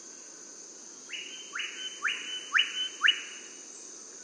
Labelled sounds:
Spangled Drongo (Dicrurus bracteatus)
- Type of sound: song
- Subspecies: morotensis
- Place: Primary hill forest, East Morotai, Morotai Island, North Maluku, Indonesia
- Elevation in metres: 450
- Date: 2017-07-13 08:00